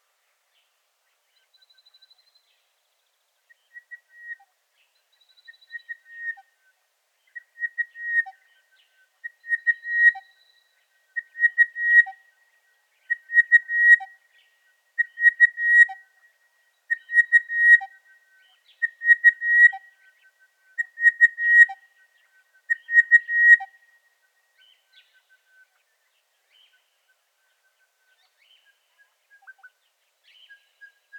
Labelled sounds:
Crested Bellbird (Oreoica gutturalis)
- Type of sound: song